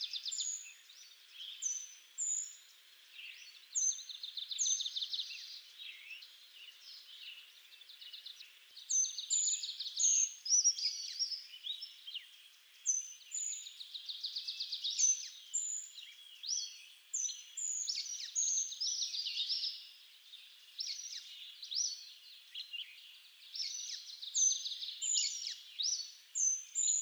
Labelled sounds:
Brown Creeper (Certhia americana)
- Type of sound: song